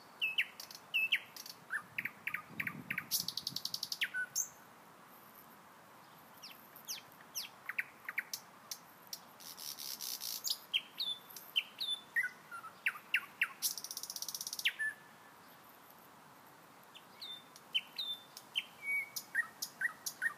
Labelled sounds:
Thrush Nightingale (Luscinia luscinia)
- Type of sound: song